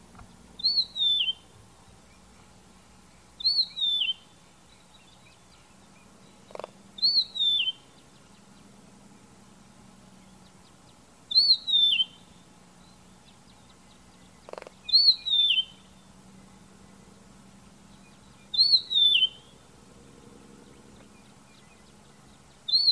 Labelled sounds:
Rufous-naped Lark (Mirafra africana)
- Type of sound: song
- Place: Makana Local Municipality, Western District, Eastern Cape, South Africa
- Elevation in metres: 120
- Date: 2020-11-07 08:30